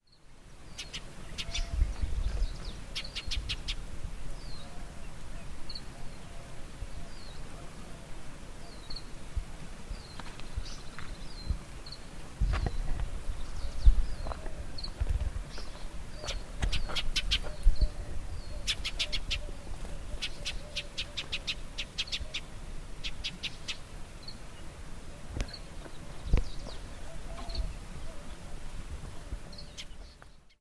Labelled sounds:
Shining Sunbird (Cinnyris habessinicus)
- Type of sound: call
- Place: Ayn Hamran, Dhofar, Oman
- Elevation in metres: 90
- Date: 2014-12-03 07:30
- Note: Male calling as feeding close by in Oleander bushes by car park